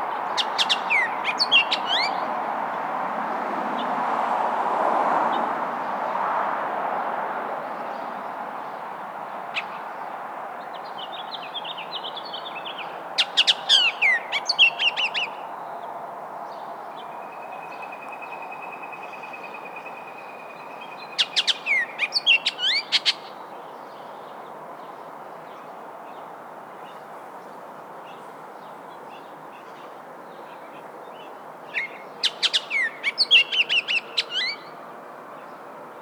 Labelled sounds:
Bullock's Oriole (Icterus bullockii)